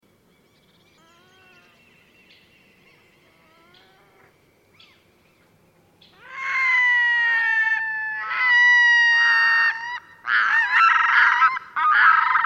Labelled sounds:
Red-throated Loon (Gavia stellata)
- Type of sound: call, song
- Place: Knuthöjdmossen, Hällefors Närke, Sweden
- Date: 2010-07-19 05:00
- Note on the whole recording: even social call and skorr call